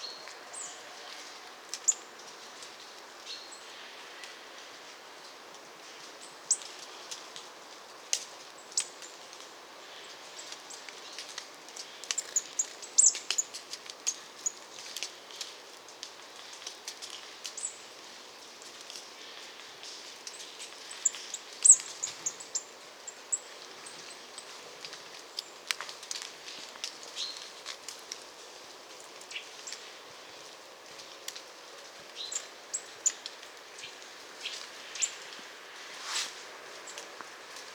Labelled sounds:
Marsh Tit (Poecile palustris)